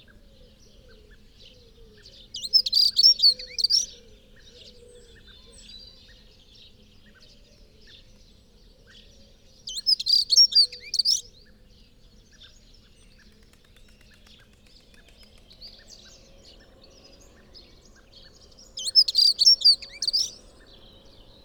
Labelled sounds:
Dunnock (Prunella modularis)
- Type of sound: song